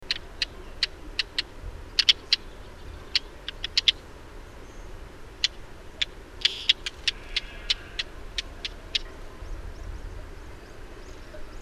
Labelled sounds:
Northern Wheatear (Oenanthe oenanthe)
- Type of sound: alarm call
- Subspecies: oenanthe
- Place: Pyrénées National Park (near Estaing), Hautes-Pyrénées, Midi-Pyrénées, France
- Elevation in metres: 1900
- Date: 2006-07-25 08:30
- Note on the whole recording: Two adults. Also a dependent juvenile at 0:6 and 0:35